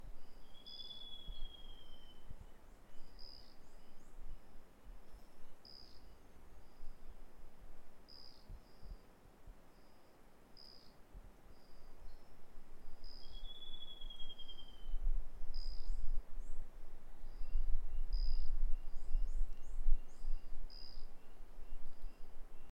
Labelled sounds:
Slaty-crowned Antpitta (Grallaricula nana)